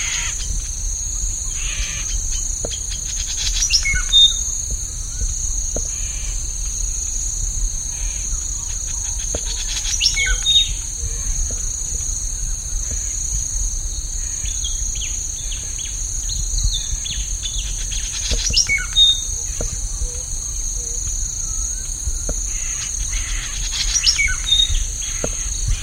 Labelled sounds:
White-bellied Thicket Fantail (Rhipidura leucothorax)